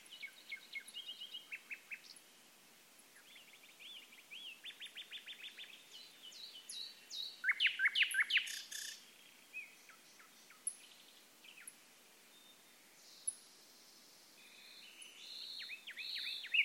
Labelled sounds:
Common Nightingale (Luscinia megarhynchos)
- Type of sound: song